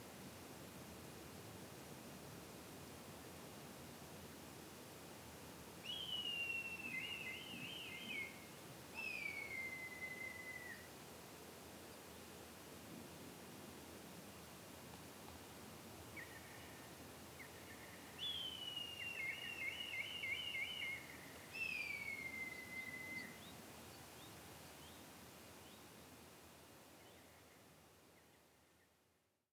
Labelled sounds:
Red Kite (Milvus milvus)
- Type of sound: call